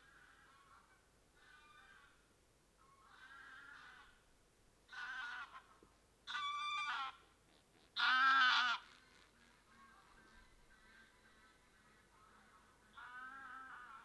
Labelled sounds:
Greylag Goose (Anser anser)